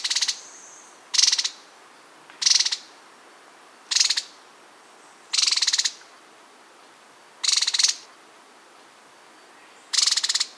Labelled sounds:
Scalloped Antbird (Myrmoderus ruficauda)
- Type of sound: alarm call